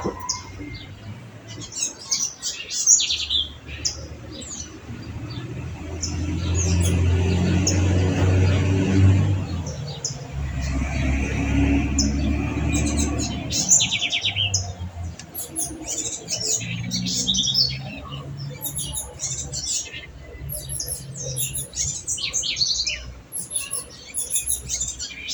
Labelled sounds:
House Wren (Troglodytes aedon)